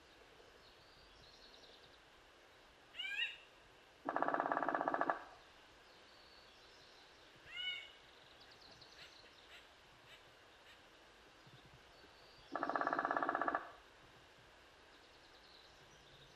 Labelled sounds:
Acorn Woodpecker (Melanerpes formicivorus)